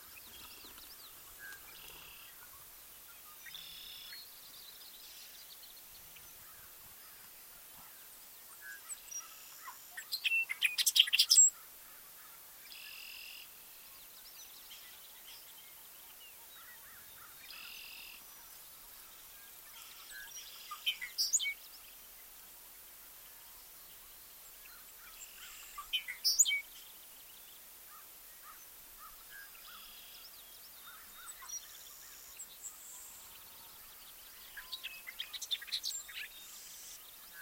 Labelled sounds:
Bobolink (Dolichonyx oryzivorus)
- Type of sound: song